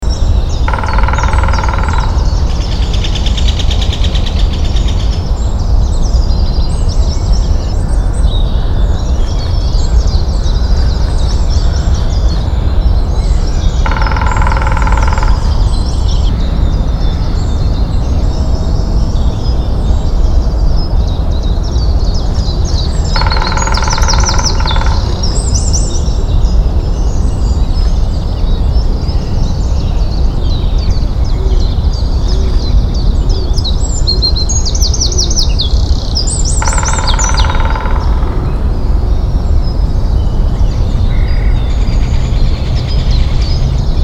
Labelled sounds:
Grey-headed Woodpecker (Picus canus)
- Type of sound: drumming, song
- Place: Arrondissement Brussel-Hoofdstad (near Watermael-Boitsfort), Brussels, Belgium
- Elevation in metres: 110
- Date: 2017-03-16 07:30
- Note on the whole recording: Only photo-clicks are editted out. Drumming is confirmed by sight to come from the grey-headed woodpecker. The greater spotted woodpecker was drumming before this moment too, but was driven away by the grey-headed